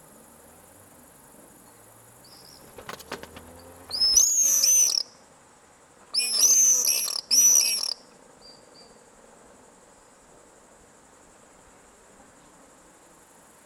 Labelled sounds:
Common Swift (Apus apus)
- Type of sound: call